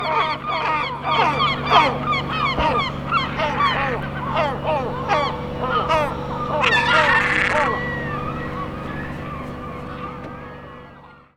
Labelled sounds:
Great Black-backed Gull (Larus marinus)
- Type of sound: call
- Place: Arrondissement de Quimper (near Penmarc'h), Finistère, Bretagne, France
- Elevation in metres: 0
- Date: 2022-07-16 16:30